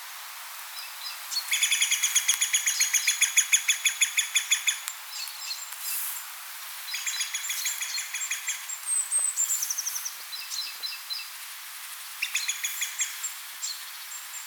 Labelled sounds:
Iberian Green Woodpecker (Picus sharpei)
- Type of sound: call
- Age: adult
- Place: Maranhão Dam, Avis, Portalegre, Portugal
- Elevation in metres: 130
- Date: 2023-12-13 10:45